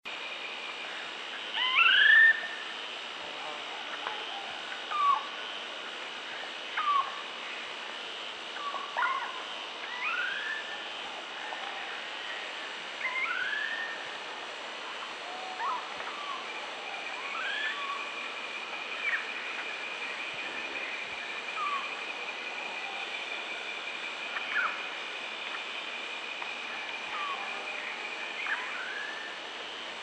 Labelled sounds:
Black-faced Cotinga (Conioptilon mcilhennyi)
- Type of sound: call, song
- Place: Parque Estadual Chandless, Santa Rosa do Purus, Acre, Brazil
- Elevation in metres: 260
- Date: 2008-08-03 9:05